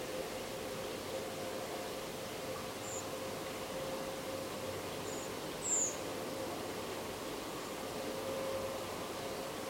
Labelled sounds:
Common Blackbird (Turdus merula)
- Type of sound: call, flight call, nocturnal flight call
- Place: Great Britain (near Meppershall), Central Bedfordshire, England, United Kingdom
- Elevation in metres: 70
- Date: 2020-11-05 01:36
- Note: Recorder runs all night in garden. No modification to recording, but 300Hz low-cut filter set on recorder. Single Blackbird call, in between 2 x Redwing calls